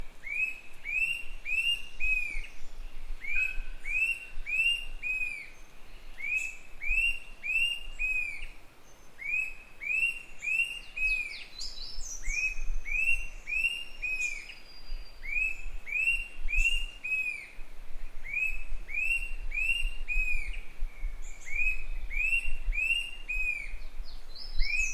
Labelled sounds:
Grey-hooded Attila (Attila rufus)
- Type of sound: song
- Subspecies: rufus
- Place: Serra dos Órgãos National Park - RJ, Brazil
- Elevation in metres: 1300
- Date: 2015-11-01 07:00